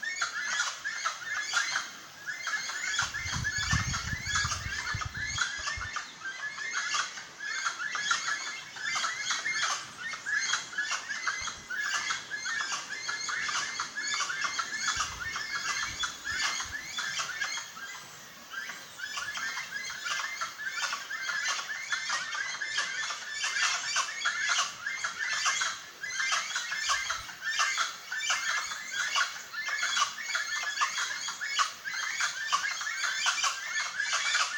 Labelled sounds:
Grey-headed Chachalaca (Ortalis cinereiceps)
- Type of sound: alarm call